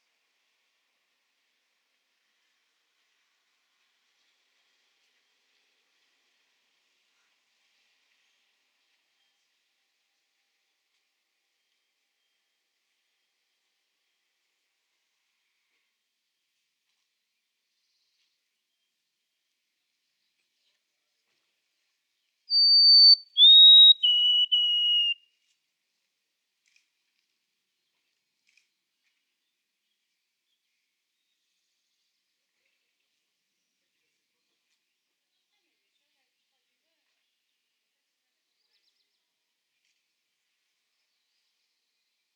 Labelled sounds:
White-throated Sparrow (Zonotrichia albicollis)
- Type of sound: song